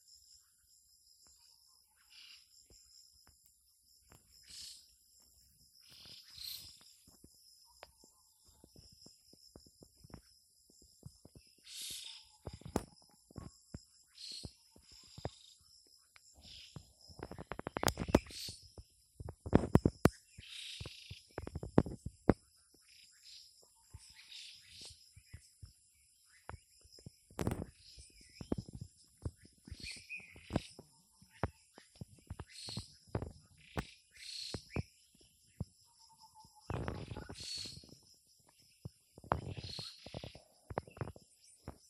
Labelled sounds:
Wayanad Laughingthrush (Pterorhinus delesserti)
- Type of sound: call